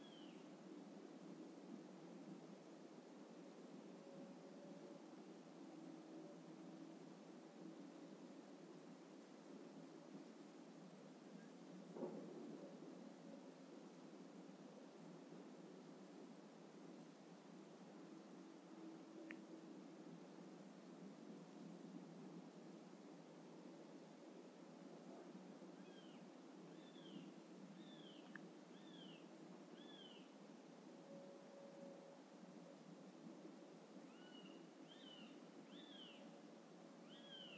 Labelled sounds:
Northern Goshawk (Accipiter gentilis)
- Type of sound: call